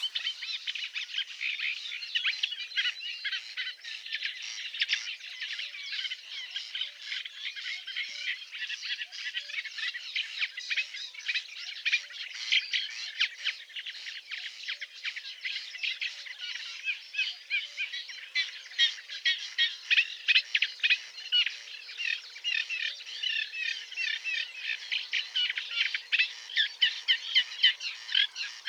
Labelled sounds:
Eurasian Reed Warbler (Acrocephalus scirpaceus)
- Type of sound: song
- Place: Soulaire-et-Bourg, Maine-et-Loire, Pays de la Loire, France
- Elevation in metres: 20
- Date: 2019-05-25 04:00